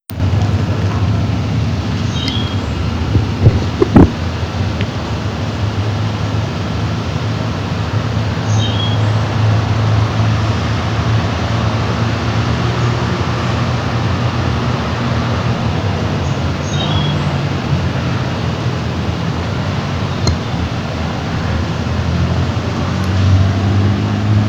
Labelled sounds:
Andean Solitaire (Myadestes ralloides)
- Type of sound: song
- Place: San Antonio De Los Altos (near Parroquia Macarao), Municipio Los Salias, Miranda, Venezuela
- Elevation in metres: 1600
- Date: 2023-12-14 10:00
- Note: cloudy morning